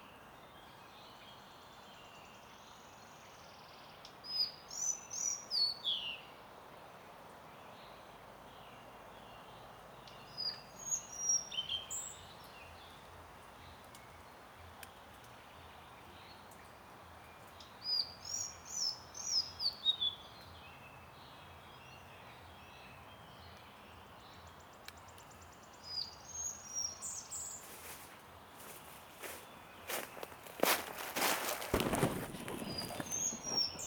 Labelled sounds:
Collared Flycatcher (Ficedula albicollis)
- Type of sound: song